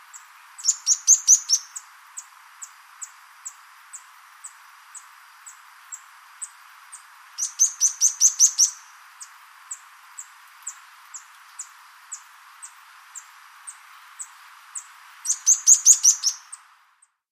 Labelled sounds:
Streaked Xenops (Xenops rutilans)
- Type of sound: call
- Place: Hotel Donati, Itatiaia NP, Rio de Janeiro state, Brazil
- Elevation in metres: 1000
- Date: 2016-08-27 16:00